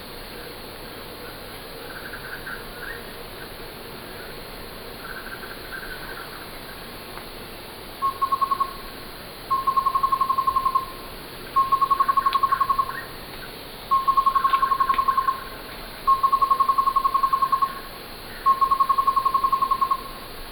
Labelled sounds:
Yellow-rumped Tinkerbird (Pogoniulus bilineatus)
- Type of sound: song